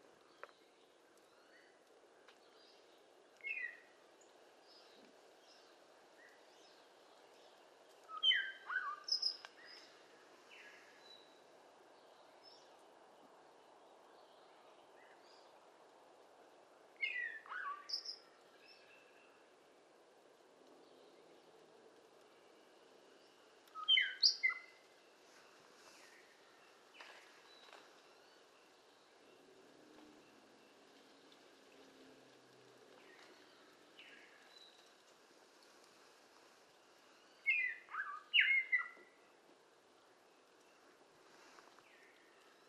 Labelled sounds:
Blue Mockingbird (Melanotis caerulescens)